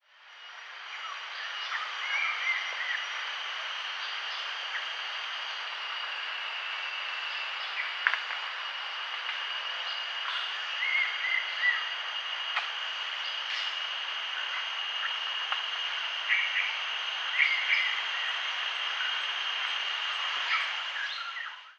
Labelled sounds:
Crested Serpent Eagle (Spilornis cheela)
- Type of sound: call
- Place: Ketam Mangroves, Pulau Ubin, Singapore
- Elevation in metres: 10
- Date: 2021-02-06 11:00